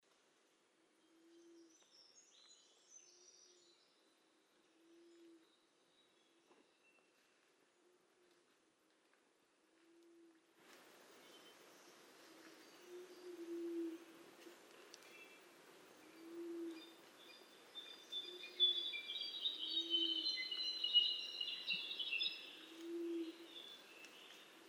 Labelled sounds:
White-faced Quail-Dove (Zentrygon albifacies)
- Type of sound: song
- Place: Campamento El Triunfo, Chiapas, Mexico
- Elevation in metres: 2000
- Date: 2015-03-23 16:10
- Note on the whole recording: two distant birds, same as in a better recording made a few minutes later: XC334768